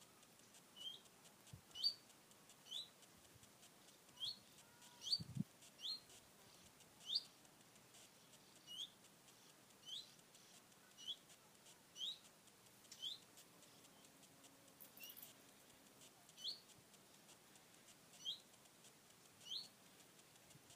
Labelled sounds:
Willow Warbler (Phylloscopus trochilus)
- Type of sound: call